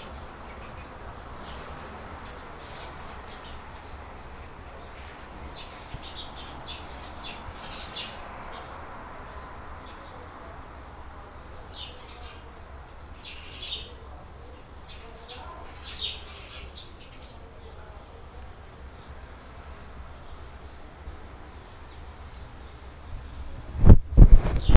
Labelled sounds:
House Sparrow (Passer domesticus)
- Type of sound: call